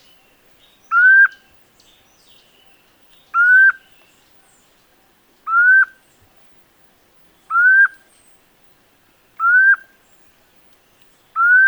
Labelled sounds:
White-faced Nunbird (Hapaloptila castanea)
- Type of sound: song